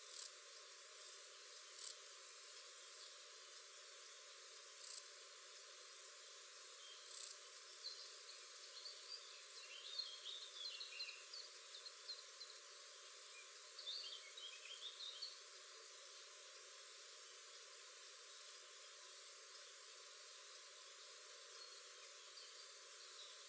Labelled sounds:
Eurasian Blackcap (Sylvia atricapilla)
- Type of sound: song